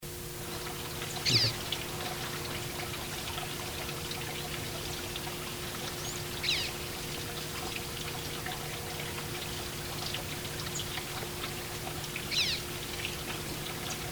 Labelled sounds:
Rufous-bellied Mountain Tanager (Pseudosaltator rufiventris)
- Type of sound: call
- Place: Salta: Finca El Candado, Argentina
- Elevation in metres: 2920
- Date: 2009-03-27 08:10